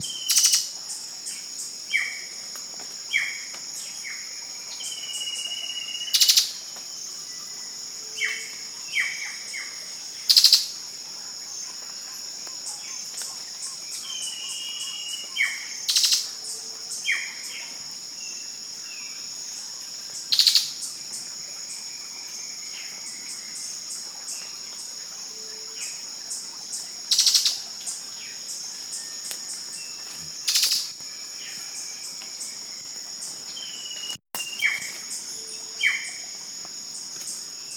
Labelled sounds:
Red-billed Scythebill (Campylorhamphus trochilirostris)
- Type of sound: call, song
- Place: Cana, Darien Province, Panama
- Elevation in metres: 850
- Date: 2019-05-03 06:48